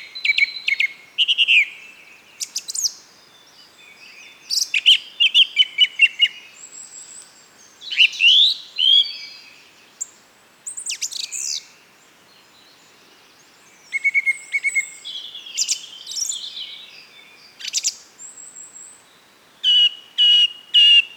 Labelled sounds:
Song Thrush (Turdus philomelos)
- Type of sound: song